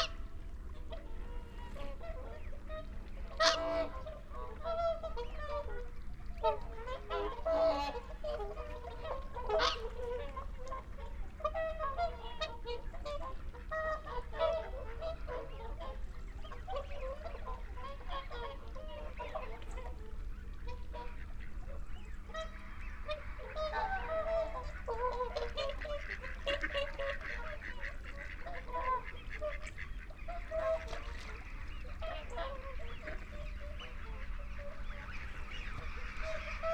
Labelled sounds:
Whooper Swan (Cygnus cygnus)